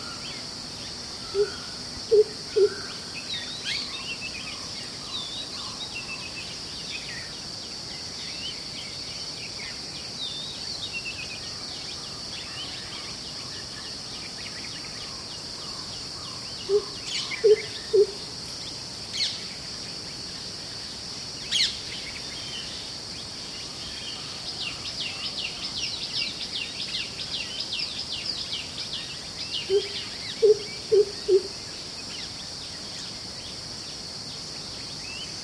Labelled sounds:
Greater Coucal (Centropus sinensis)
- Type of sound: song
- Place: Pench NP, Seoni, Madhya Pradesh, India
- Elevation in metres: 460
- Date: 2011-05-27 06:00